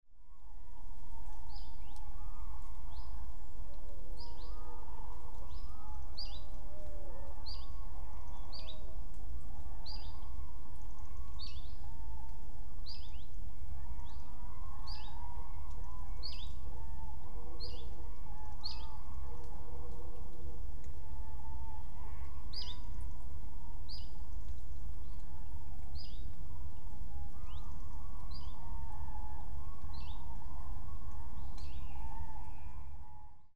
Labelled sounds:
Common Chiffchaff (Phylloscopus collybita)
- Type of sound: call
- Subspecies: abietinus
- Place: Akcja Siemianowka Bird Ringing Station (near Siemianowka), Podlaskie Voivodeship, Poland
- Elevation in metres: 150
- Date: 2021-09-10 05:00
- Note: Subspecies based on discussion. Recorded with Wildlife Acoustics SM4. Recorded in shrubs between forest and wetland